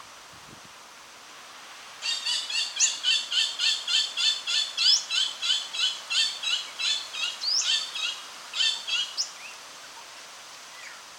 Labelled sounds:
Collared Kingfisher (Todiramphus chloris)
- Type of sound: call
- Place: Tambon Ko Khwang, Amphoe Mueang Chanthaburi, Chang Wat Chanthaburi, Thailand
- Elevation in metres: 0
- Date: 2019-08-21 10:30